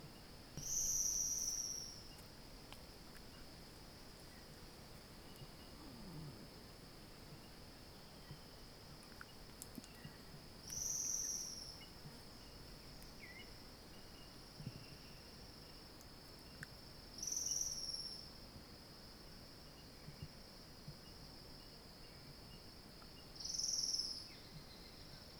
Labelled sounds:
Melanesian Thicketbird (Cincloramphus whitneyi)
- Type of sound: song
- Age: adult
- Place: Espiritu Santo (near Nokowula), Sanma Province, Vanuatu
- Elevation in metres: 1300
- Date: 2021-08-26 10:36
- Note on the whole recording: One bird singing, later another joining in